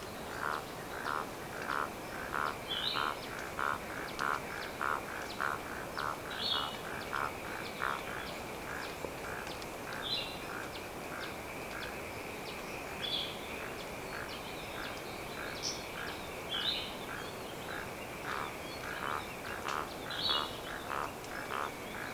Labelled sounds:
White-throated Toucanet (Aulacorhynchus albivitta)